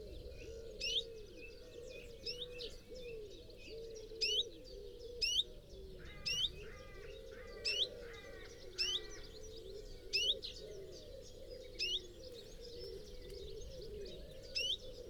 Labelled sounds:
Common Chiffchaff (Phylloscopus collybita)
- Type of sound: call
- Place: Ryedale District (near Helperthorpe), North Yorkshire, England, United Kingdom
- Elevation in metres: 80
- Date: 2017-07-09 04:54